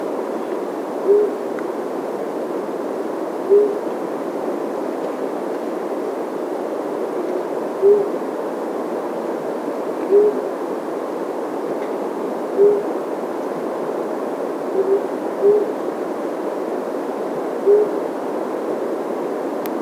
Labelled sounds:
Flammulated Owl (Psiloscops flammeolus)
- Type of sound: song
- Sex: male
- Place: Cedar Spring, San Gabriel Mountains, Los Angeles County, California, United States
- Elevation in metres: 2100
- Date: 2020-05-02 21:25
- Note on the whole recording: Recorded at a range of about 25 meters in moderately windy conditions while the bird was perched high in a Jeffrey pine. Edits: trimmed and normalized to -3 dB. Equipment: Sony PCM-M10, Sennheiser ME62, and a Telinga 22 inch parabola hand-held